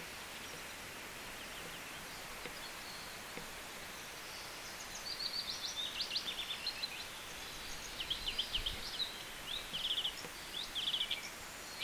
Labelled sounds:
Bluethroat (Luscinia svecica)